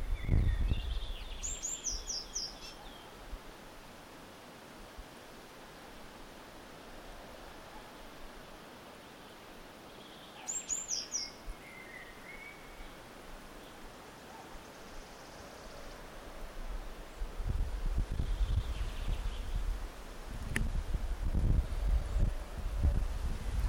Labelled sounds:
Eurasian Blue Tit (Cyanistes caeruleus)
- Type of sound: call